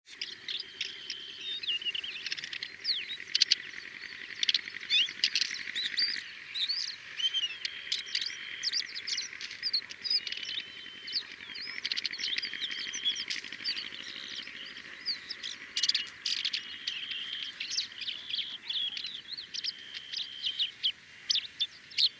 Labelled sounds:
Desert Wheatear (Oenanthe deserti)
- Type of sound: song
- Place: Bharatpur, Rajasthan, India
- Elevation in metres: 180
- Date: 2019-02-20 09:30